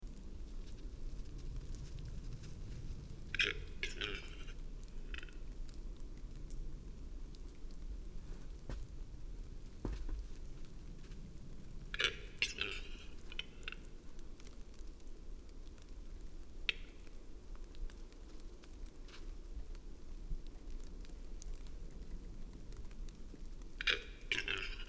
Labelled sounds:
Western Capercaillie (Tetrao urogallus)
- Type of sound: song
- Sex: male
- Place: Nuuksion kansallispuisto (near Espoo), Helsinki, Uusimaa, Finland
- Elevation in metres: 110
- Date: 2007-03-03 09:00